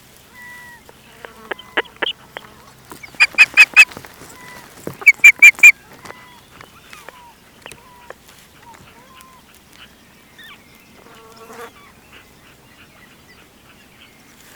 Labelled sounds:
Western Osprey (Pandion haliaetus)
- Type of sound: call